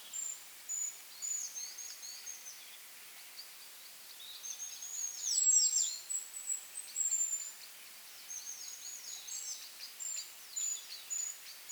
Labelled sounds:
Hazel Grouse (Tetrastes bonasia)
- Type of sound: song